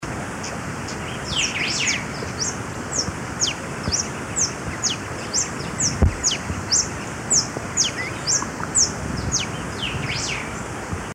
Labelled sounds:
Rusty-browed Warbling Finch (Microspingus erythrophrys)
- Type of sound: song
- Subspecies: cochabambae
- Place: Chuquisaca: 7 km N Sopachuy, Bolivia
- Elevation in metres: 2500
- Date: 1995-03-26
- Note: Deciduous forest admixed with Alnus and Podocarpus. Ref.: NK CIXB 596-602